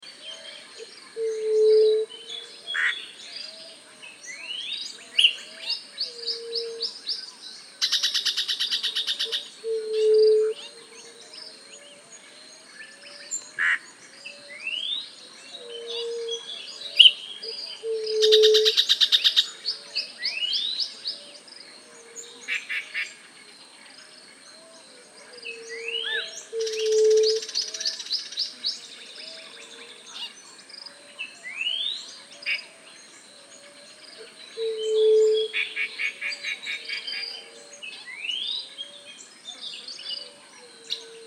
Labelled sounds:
White-tipped Dove (Leptotila verreauxi)
- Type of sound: song
- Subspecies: angelica
- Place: Las Cabras, Álamos, Sonora, Mexico
- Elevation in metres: 300
- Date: 2019-07-24 06:46
- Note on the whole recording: interval altered at 2:05 and 3:44; not seen; more than one singing; a.k.a. L. v. santiago